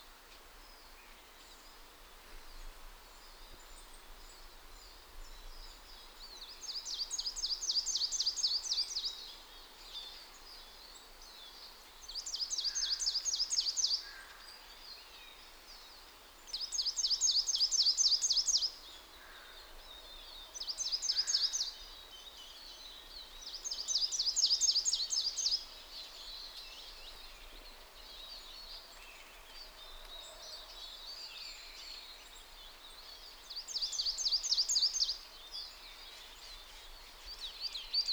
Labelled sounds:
Coal Tit (Periparus ater)